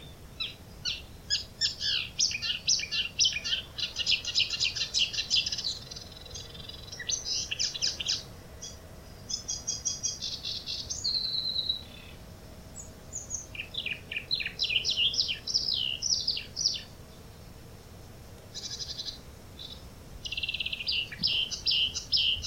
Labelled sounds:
Marsh Warbler (Acrocephalus palustris)
- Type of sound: song